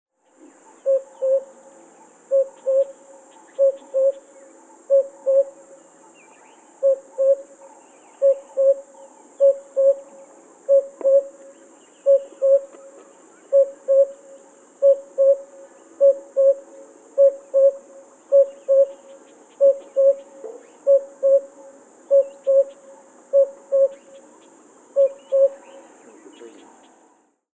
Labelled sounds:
African Cuckoo (Cuculus gularis)
- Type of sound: song
- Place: Omaruru area west, Namibia
- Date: 2016-11-11 8:00